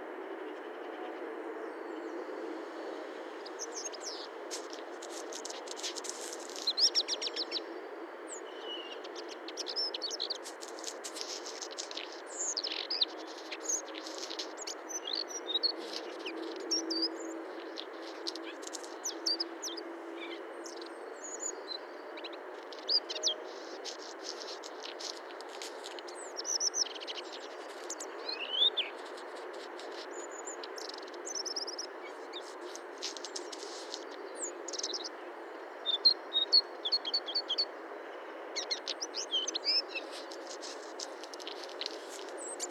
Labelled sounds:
Black Redstart (Phoenicurus ochruros)